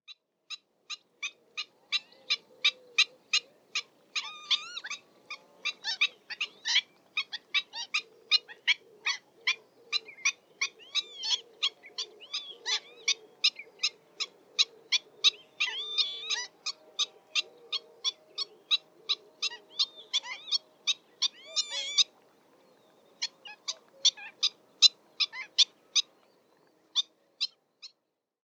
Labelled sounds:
Black-winged Stilt (Himantopus himantopus)
- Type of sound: call
- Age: adult
- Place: Daviaud lim023, France
- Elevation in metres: 0
- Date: 2023-04-24 09:41